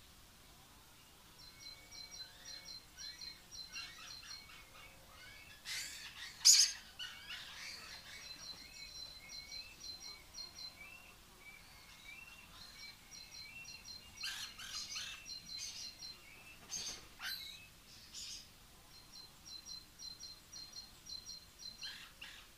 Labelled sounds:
Lesser Kestrel (Falco naumanni)